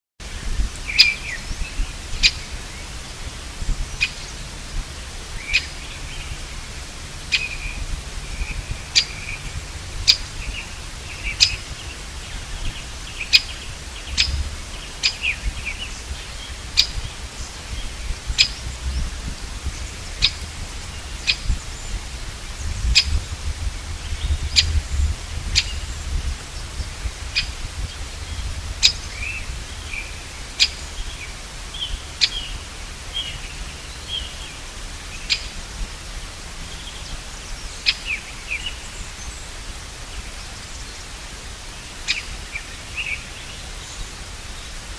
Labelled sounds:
Great Spotted Woodpecker (Dendrocopos major)
- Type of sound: call
- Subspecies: pinetorum
- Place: Borovata gora, Strelcha, Pazardzhik Province, Bulgaria
- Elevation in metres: 480
- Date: 2015-04-03 17:46